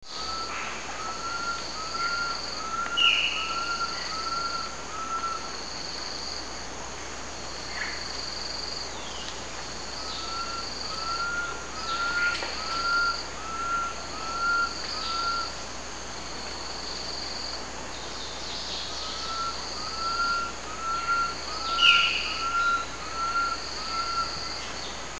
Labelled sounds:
Fasciated Antshrike (Cymbilaimus lineatus)
- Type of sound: Song
- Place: Rio Cupodnoe - RC Amarakaeri (Madre de Dios), Peru
- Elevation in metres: 500
- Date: 2008-05-14 10:00